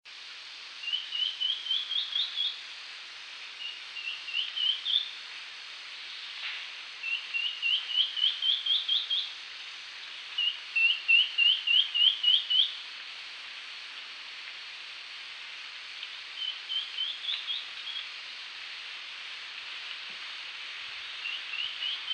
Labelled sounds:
Grey-throated Leaftosser (Sclerurus albigularis)
- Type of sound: subsong
- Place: Parque Estadual Chandless, Santa Rosa do Purus, Acre, Brazil
- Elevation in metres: 250
- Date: 2008-08-03 10:20
- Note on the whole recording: DCB 623-5, seen briefly, subsong after imitation of the song